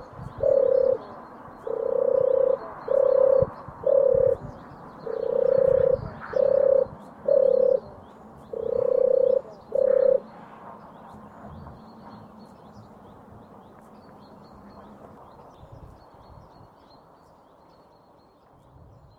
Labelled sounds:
European Turtle Dove (Streptopelia turtur)
- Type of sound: song